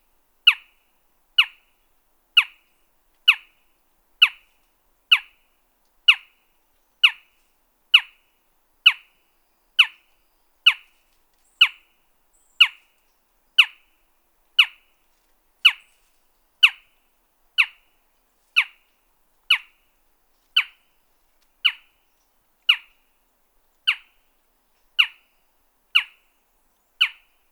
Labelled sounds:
Junin Tapaculo (Scytalopus gettyae)
- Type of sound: song